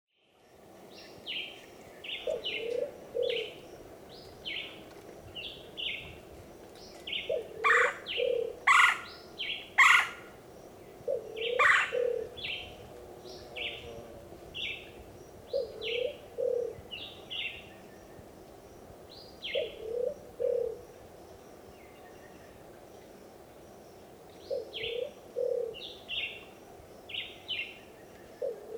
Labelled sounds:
White-crowned Pigeon (Patagioenas leucocephala)
- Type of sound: song
- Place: Sugarloaf Key, Monroe County, Florida, United States
- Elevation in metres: 0
- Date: 2014-07-05 11:55
- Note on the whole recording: not seen in mangroves